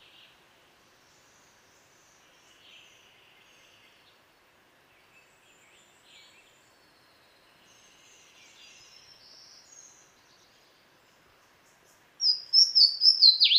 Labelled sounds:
Louisiana Waterthrush (Parkesia motacilla)
- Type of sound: song